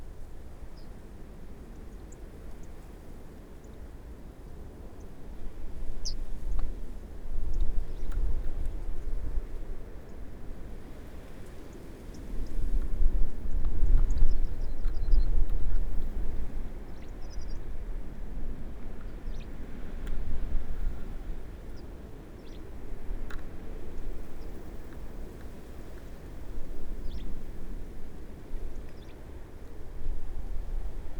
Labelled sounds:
Eurasian Tree Sparrow (Passer montanus)
- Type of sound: call
- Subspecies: montanus
- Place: Ryedale District, North Yorkshire, England, United Kingdom
- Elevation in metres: 90
- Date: 2022-01-05 07:46